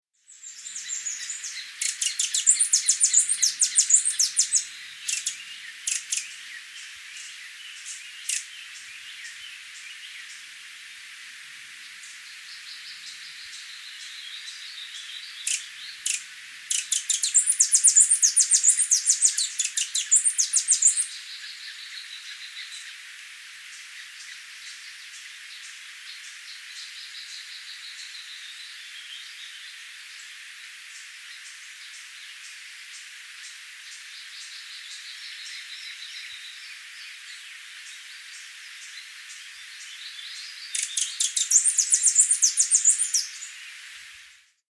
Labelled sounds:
Tyrian Metaltail (Metallura tyrianthina)
- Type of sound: song?
- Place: Onzaga road near Soata, Boyaca, Colombia
- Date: 2010-01-07 08:30